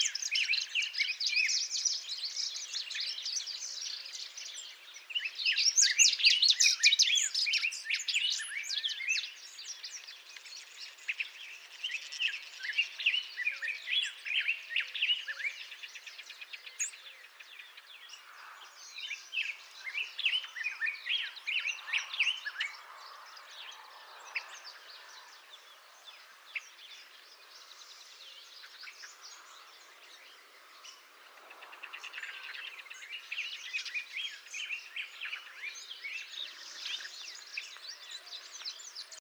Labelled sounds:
Black-headed Grosbeak (Pheucticus melanocephalus)
- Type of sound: song